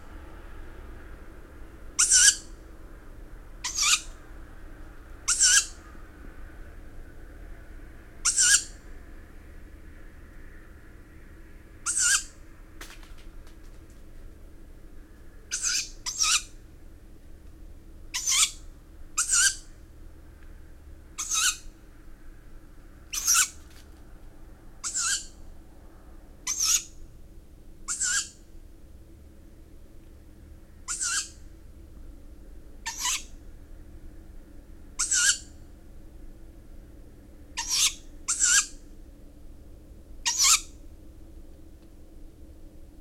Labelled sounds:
Tawny Owl (Strix aluco)
- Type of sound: begging call